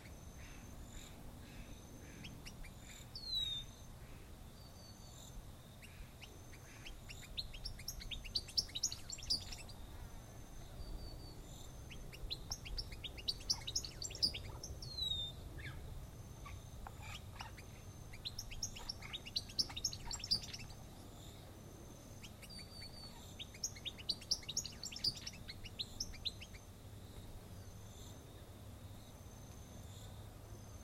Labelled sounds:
Scrub Euphonia (Euphonia affinis)